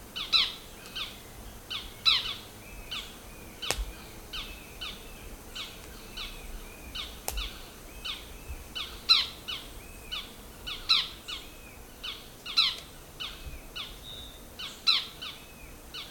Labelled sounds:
Saffron-crested Tyrant-Manakin (Neopelma chrysocephalum)